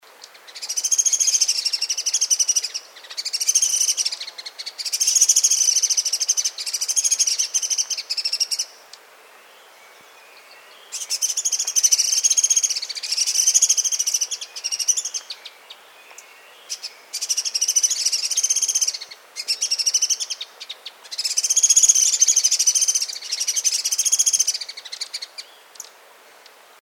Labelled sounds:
Moss-backed Tanager (Bangsia edwardsi)
- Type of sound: song?
- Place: Cristal, Esmeraldas, Ecuador
- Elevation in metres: 1650
- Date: 2007-05-04 09:06
- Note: From a pair that was mobbing Glaucidium nubicola